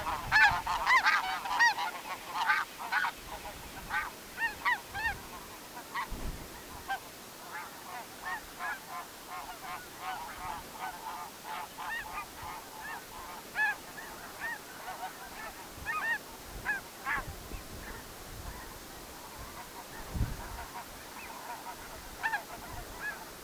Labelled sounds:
Snow Goose (Anser caerulescens)